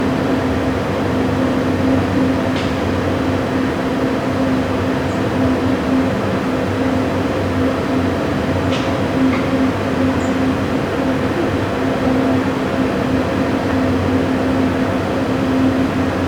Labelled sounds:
European Robin (Erithacus rubecula)
- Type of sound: flight call, nocturnal flight call
- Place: Castelnau-le-Lez, Hérault, Occitanie, France
- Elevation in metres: 40
- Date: 2020-04-03 00:00